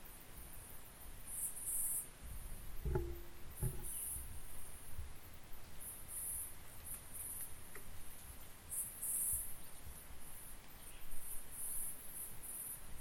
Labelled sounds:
Andean Motmot (Momotus aequatorialis)